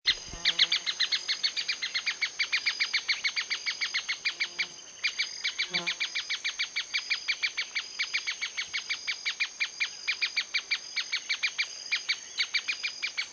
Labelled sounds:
Striated Softtail (Thripophaga macroura)
- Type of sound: alarm call
- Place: Pacangê forest, Michelin reserve, Ituberá, BA, Brazil
- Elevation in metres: 100
- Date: 2010-03-04 06:29